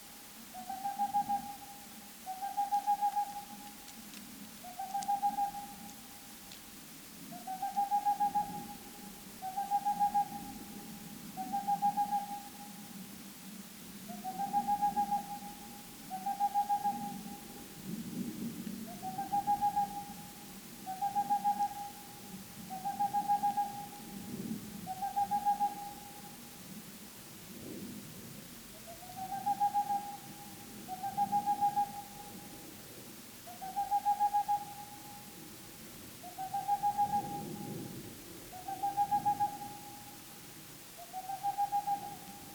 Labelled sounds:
Boreal Owl (Aegolius funereus)